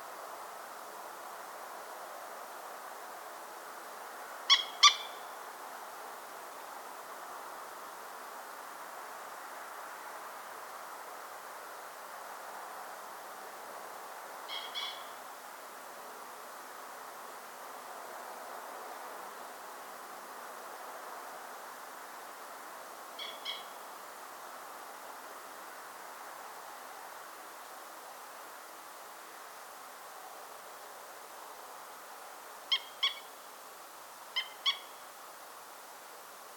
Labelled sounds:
Eurasian Coot (Fulica atra)
- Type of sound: nocturnal flight call